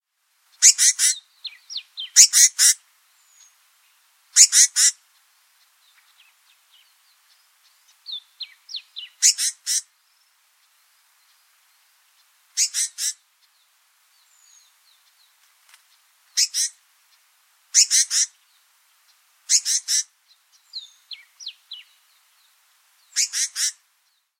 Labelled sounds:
Blue-mantled Crested Flycatcher (Trochocercus cyanomelas)
- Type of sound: call
- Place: Bathurst, South Africa
- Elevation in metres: 260
- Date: 2018-09-01 08:08
- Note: Calling from valley thicket